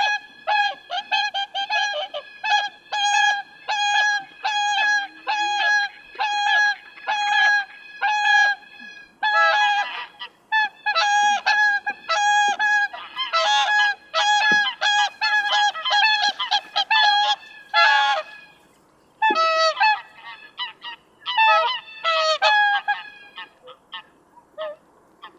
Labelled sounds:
Whooper Swan (Cygnus cygnus)
- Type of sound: alarm call